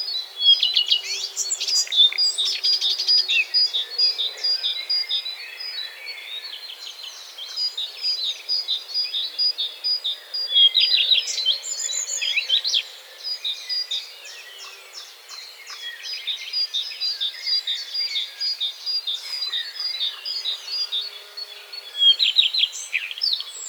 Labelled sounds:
Common Redstart (Phoenicurus phoenicurus)
- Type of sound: song